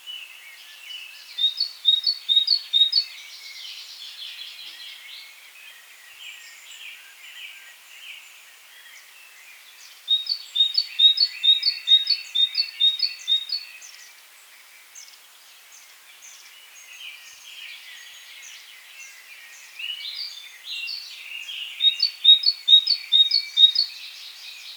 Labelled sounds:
Great Tit (Parus major)
- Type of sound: song